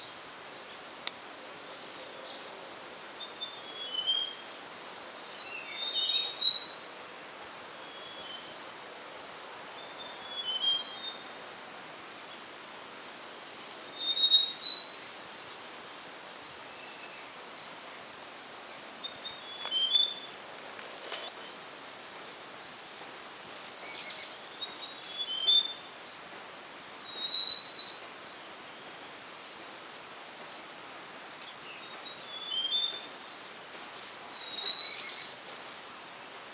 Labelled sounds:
Rufous-browed Flycatcher (Anthipes solitaris)
- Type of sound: song
- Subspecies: malayana
- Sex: male
- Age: adult
- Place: Cameron Highlands (near Tanah Rata), Pahang, Malaysia
- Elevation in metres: 1500
- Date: 1983-01-19 09:30
- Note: One in middle storey of low montane forest on Gunung Jasar